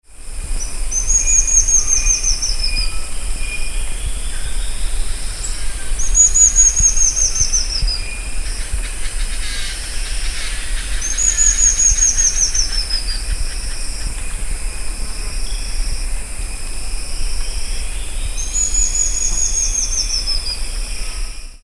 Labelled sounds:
Rio Madeira Stipplethroat (Epinecrophylla amazonica)
- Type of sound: song
- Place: Tipishca Lodge, Madre de Dios, Peru
- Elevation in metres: 150
- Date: 2009-09-27 09:45